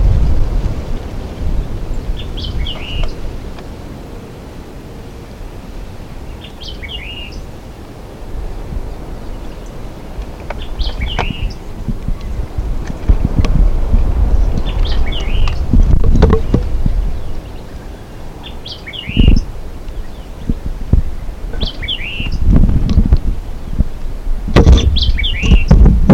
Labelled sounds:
White-eyed Vireo (Vireo griseus)
- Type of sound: song